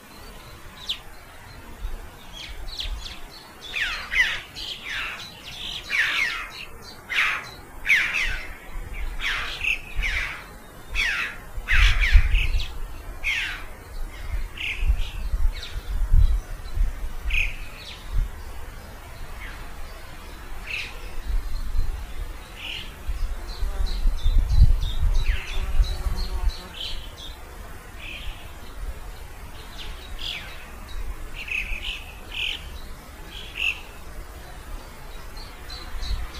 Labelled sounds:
Alpine Chough (Pyrrhocorax graculus)
- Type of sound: call